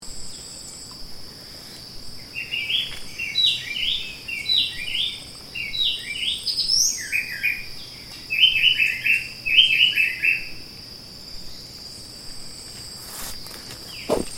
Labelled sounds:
White-breasted Wood Wren (Henicorhina leucosticta)
- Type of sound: song
- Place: Sabanalarga, Antioquia, Colombia
- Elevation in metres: 1000
- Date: 2017-06-14 07:30
- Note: Male heard in understory from another location in the forest. Not sure it was part of the family. It was heard in forest interior of premontane forest. Recording distance was 10 meters